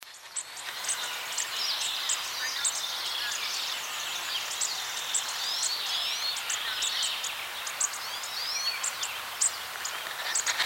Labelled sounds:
American Bushtit (Psaltriparus minimus)
- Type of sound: call
- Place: Mt. Tabor Park, Portland, Multnomah County, Oregon, United States
- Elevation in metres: 190
- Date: 2018-04-19 14:41